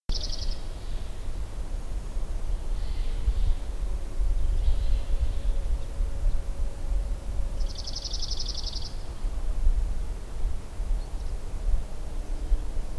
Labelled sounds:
Cirl Bunting (Emberiza cirlus)
- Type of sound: song
- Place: Parentis-en-Born, Landes forest, Aquitaine, France
- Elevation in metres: 40
- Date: 2015-09-28 11:00
- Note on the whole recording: Sound coming from young pine trees at forest edge